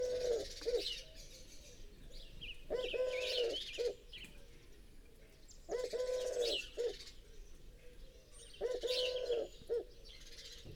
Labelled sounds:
Eurasian Collared Dove (Streptopelia decaocto)
- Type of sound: call
- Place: Ryedale District (near Helperthorpe), North Yorkshire, England, United Kingdom
- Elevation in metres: 80
- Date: 2017-03-04 07:12
- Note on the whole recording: Collared dove call ... not filtered ... parabolic ... background noise ... bird on nest